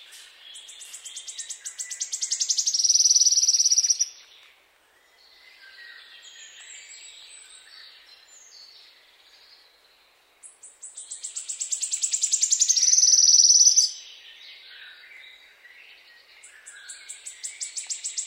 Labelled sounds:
Wood Warbler (Phylloscopus sibilatrix)
- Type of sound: song